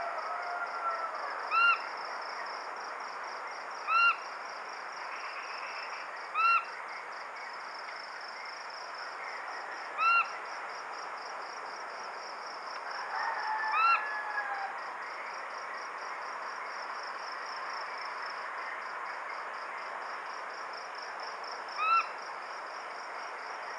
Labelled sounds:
Simeulue Scops Owl (Otus umbra)
- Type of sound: call